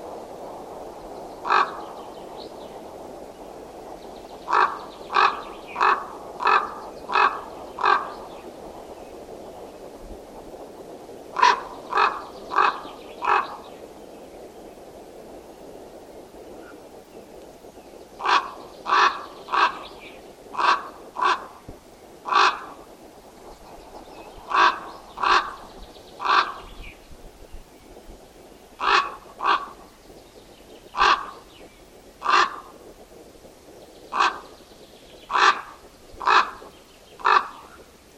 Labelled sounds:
Northern Raven (Corvus corax)
- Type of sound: call